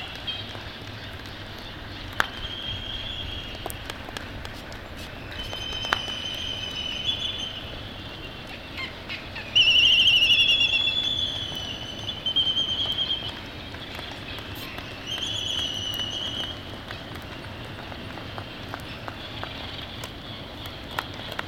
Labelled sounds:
Laysan Albatross (Phoebastria immutabilis)